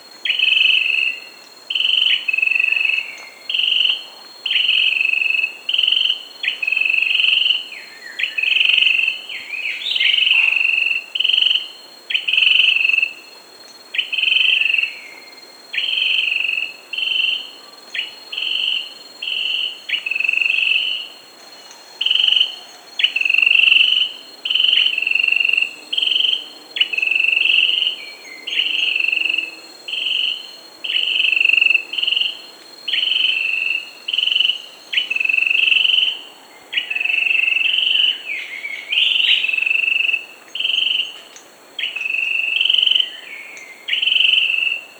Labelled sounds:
Grey-backed Tailorbird (Orthotomus derbianus)
- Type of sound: song
- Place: Los Banos (near Los Baños), Laguna, Calabarzon, Philippines
- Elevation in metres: 140
- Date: 1985-04-11 09:00
- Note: 2 or 3 birds in rattan understorey, on lower slopes of the mountain, above the UP campus. Same birds as XC643711